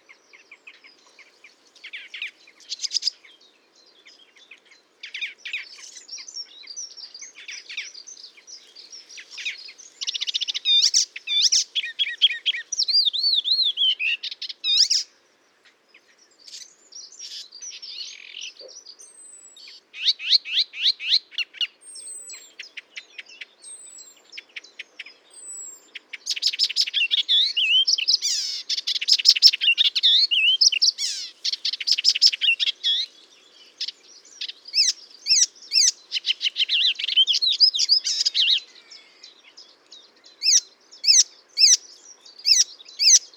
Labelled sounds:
Icterine Warbler (Hippolais icterina)
- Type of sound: song